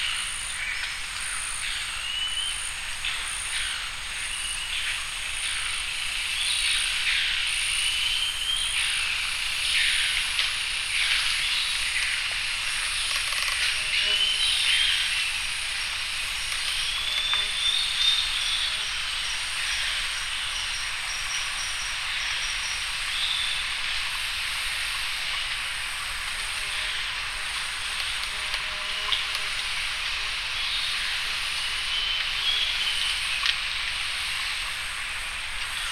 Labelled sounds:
Hairy-crested Antbird (Rhegmatorhina melanosticta)
- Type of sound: call